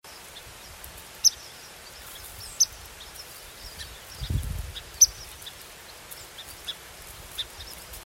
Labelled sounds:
Swamp Sparrow (Melospiza georgiana)
- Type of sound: call
- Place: Tama (near Burlington), Des Moines, Iowa, United States
- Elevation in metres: 220
- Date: 2018-12-16 17:00
- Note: About 40ft away in tall grass prairie